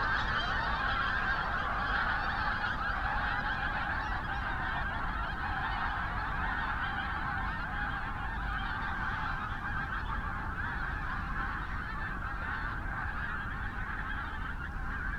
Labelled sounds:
Pink-footed Goose (Anser brachyrhynchus)